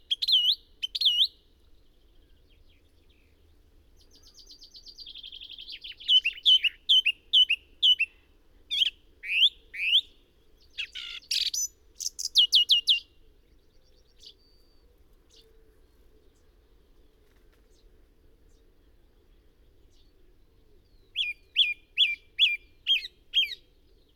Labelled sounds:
Song Thrush (Turdus philomelos)
- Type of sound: song
- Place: Ryedale District (near Helperthorpe), North Yorkshire, England, United Kingdom
- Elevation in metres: 80
- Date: 2017-06-09 05:48